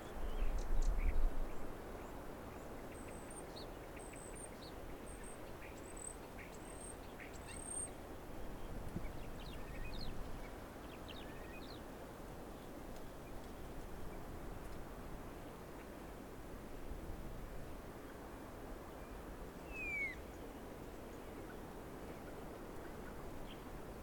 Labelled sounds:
Common Starling (Sturnus vulgaris)